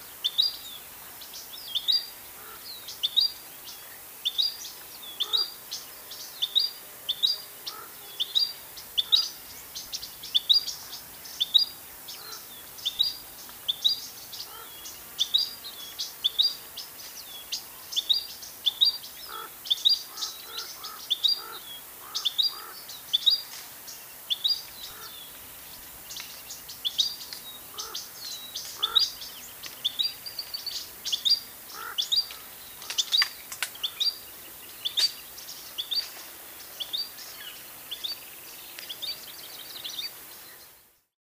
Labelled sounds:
Lawrence's Goldfinch (Spinus lawrencei)